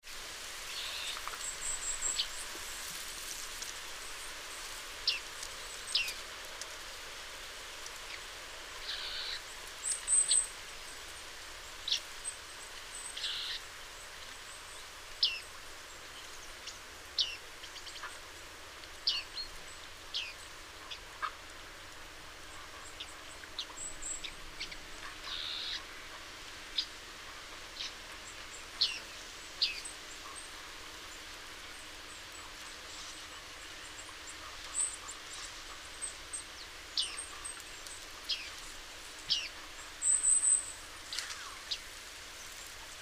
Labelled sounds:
Bearded Reedling (Panurus biarmicus)
- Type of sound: call
- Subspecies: biarmicus
- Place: Gmina Stegna (near Gdańsk), Gdańsk, Pomeranian Voivodeship, Poland
- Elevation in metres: 0
- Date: 2014-10-05 10:00
- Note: Two types of call - on the beginning probably aggression - In natural environment and sound level